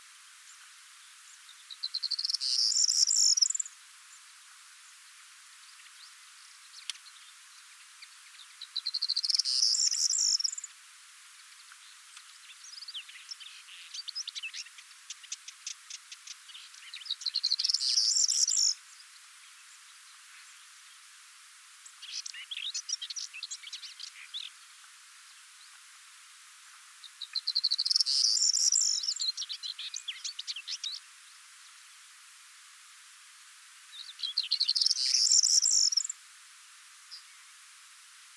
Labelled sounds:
Corn Bunting (Emberiza calandra)
- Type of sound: call, song
- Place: Ger, Pyrénées-Atlantiques, Aquitaine, France
- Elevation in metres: 420
- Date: 2016-04-23 11:30